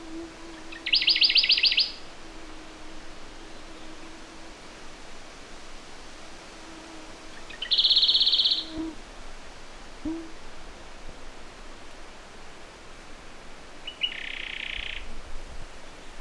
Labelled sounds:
Radde's Warbler (Phylloscopus schwarzi)
- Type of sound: song